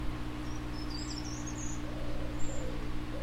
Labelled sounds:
Short-toed Treecreeper (Certhia brachydactyla)
- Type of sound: call, song
- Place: Baix Camp (near Cambrils), Tarragona, Catalunya, Spain
- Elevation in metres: 0
- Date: 2020-06-08 09:00
- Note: Possibly from the same group of Short-toed treecreepers (08/06/2020): (pls accept my apologies since perhaps it would've been better to present them all in one a sound file; rookie mistake)